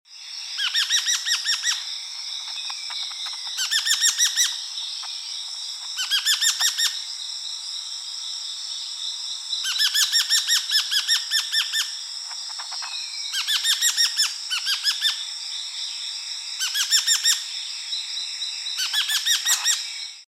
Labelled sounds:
Carmiol's Tanager (Chlorothraupis carmioli)
- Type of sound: alarm call
- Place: Cerro Chucanti, Darien Province, Panama
- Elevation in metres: 900
- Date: 2005-06-16 6:00